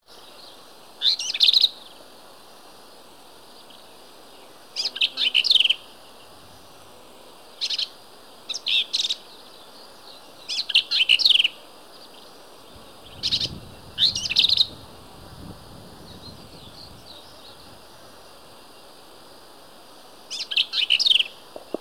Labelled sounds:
Black-capped Vireo (Vireo atricapilla)
- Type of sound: song
- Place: Kerr Wildlife Management Area, Kerr County, Texas, United States
- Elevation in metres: 650
- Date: 2002-04-29 08:00